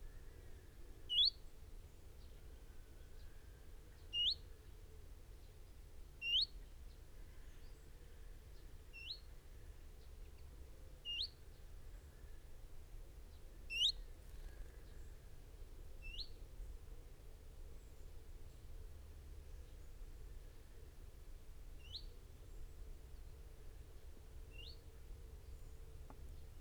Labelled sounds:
Willow Warbler (Phylloscopus trochilus)
- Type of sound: call